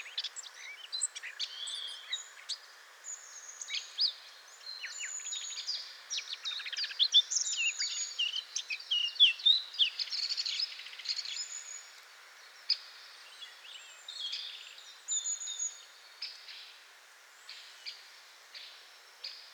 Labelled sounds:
Eurasian Blackcap (Sylvia atricapilla)
- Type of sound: subsong